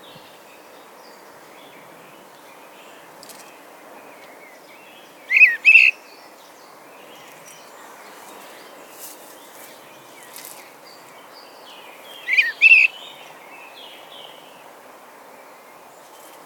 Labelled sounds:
Common Blackbird (Turdus merula)
- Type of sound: song